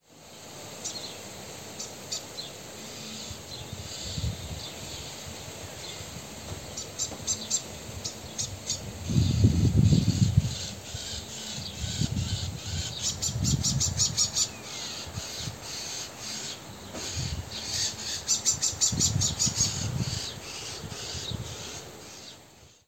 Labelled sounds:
Spotless Starling (Sturnus unicolor)
- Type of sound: alarm call
- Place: Cuenca Alta del Manzanares (near Soto del Real), Madrid, Comunidad de Madrid, Spain
- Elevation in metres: 950
- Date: 2020-05-16 13:53
- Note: Disputa entre tres ejemplares.Grabado en urbanización de baja densidad de población con abundante arbolado. Grabación amplificada